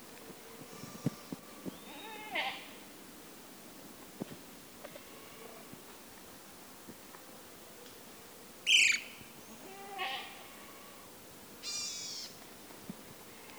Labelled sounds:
Streak-headed Woodcreeper (Lepidocolaptes souleyetii)